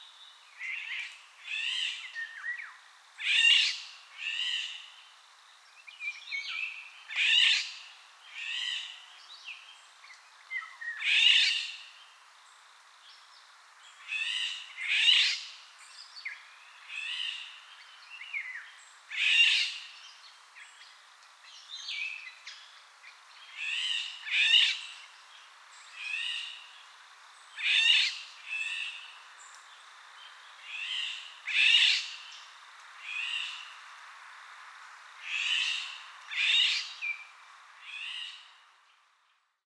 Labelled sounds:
Eurasian Golden Oriole (Oriolus oriolus)
- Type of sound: call